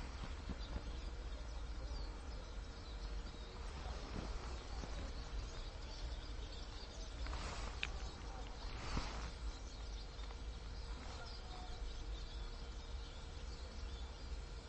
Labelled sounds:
Eurasian Siskin (Spinus spinus)